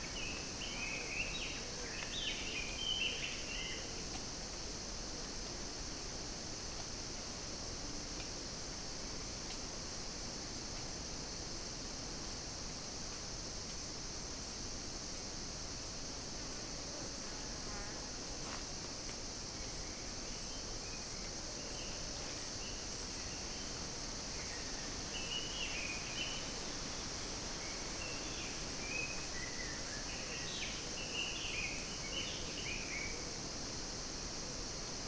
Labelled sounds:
Santa Cruz White-eye (Zosterops sanctaecrucis)
- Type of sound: song